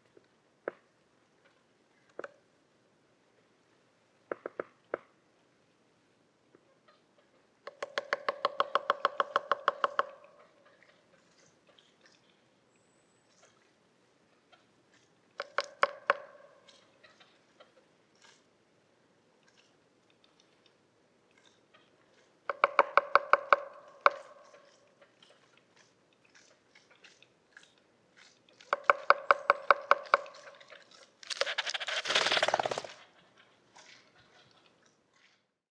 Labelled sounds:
Eurasian Three-toed Woodpecker (Picoides tridactylus)
- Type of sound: call